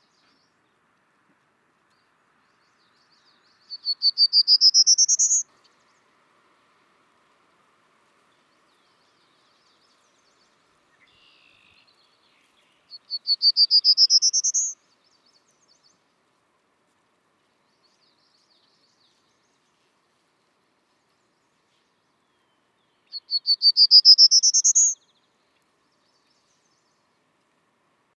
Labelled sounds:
Prairie Warbler (Setophaga discolor)
- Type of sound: song